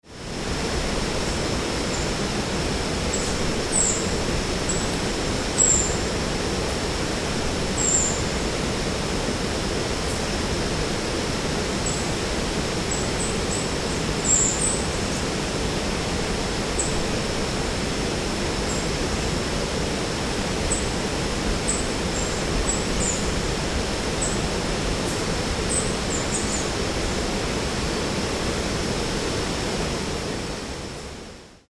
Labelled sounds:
Red-breasted Pygmy Parrot (Micropsitta bruijnii)
- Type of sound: call
- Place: Baia River, Western Province, Papua New Guinea
- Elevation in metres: 300
- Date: 2008-02-12 12:00